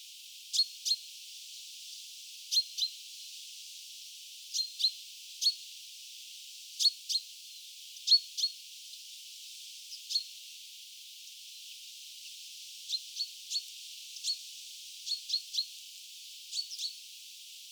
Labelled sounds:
Common Chaffinch (Fringilla coelebs)
- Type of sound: call